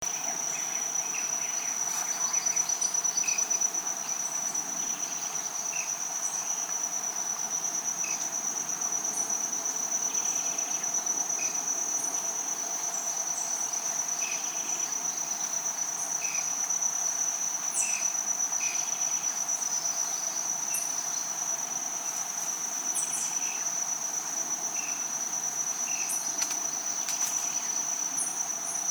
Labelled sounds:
Eared Pygmy Tyrant (Myiornis auricularis)
- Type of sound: call
- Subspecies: cinereicollis
- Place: Belmonte, Bahia, Brazil
- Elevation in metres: 20
- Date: 2014-08-27 07:00
- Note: FCF01277 - Fonoteca Casa da Floresta